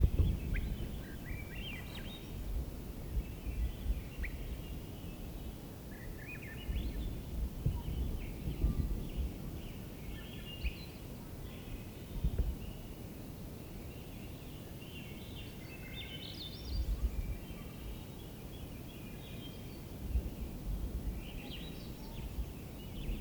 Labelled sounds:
Swainson's Thrush (Catharus ustulatus)
- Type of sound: call, song
- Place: Bowman Lake GNP, Flathead County, Montana, United States
- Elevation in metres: 1200
- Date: 2016-06-16 21:11